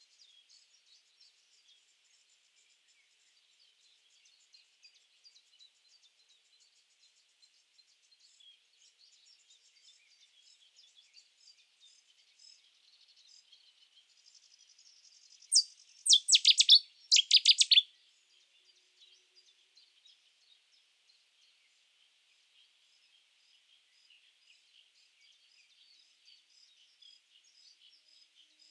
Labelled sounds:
Cetti's Warbler (Cettia cetti)
- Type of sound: song